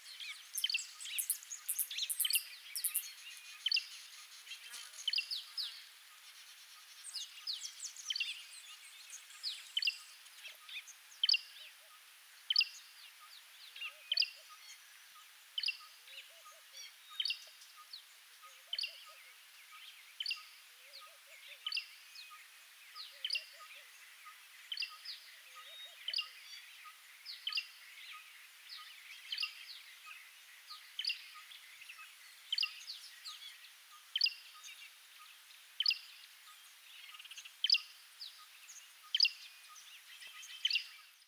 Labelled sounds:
Singing Cisticola (Cisticola cantans)
- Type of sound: song